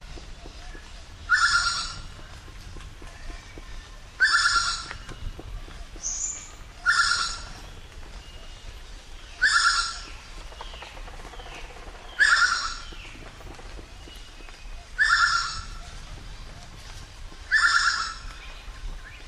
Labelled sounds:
Great Slaty Woodpecker (Mulleripicus pulverulentus)
- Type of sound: call, song
- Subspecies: pulverulentus
- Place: Taman Negara, Pahang, Malaysia
- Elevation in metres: 50
- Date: 2010-08-08
- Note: Drumming